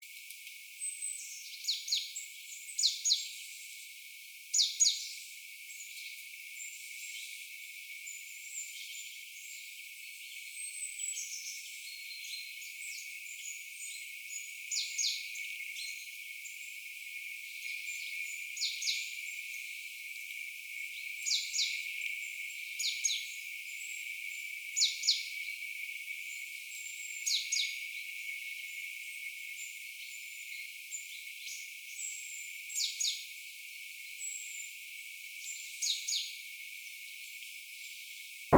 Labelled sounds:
Marsh Tit (Poecile palustris)
- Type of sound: call
- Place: Cheboksary, gorod Cheboksary, Республика Чувашская - Чувашия, Russian Federation
- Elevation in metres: 190
- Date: 2014-09-08 09:00